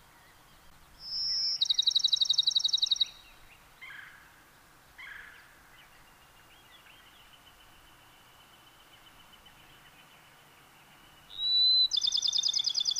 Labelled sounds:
Bachman's Sparrow (Peucaea aestivalis)
- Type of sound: song